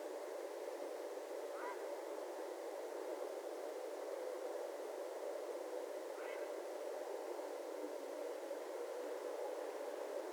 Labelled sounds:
Grey Heron (Ardea cinerea)
- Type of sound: nocturnal flight call
- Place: Avignon, Vaucluse, Provence-Alpes-Côte d'Azur, France
- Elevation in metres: 20
- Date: 2020-04-03 21:30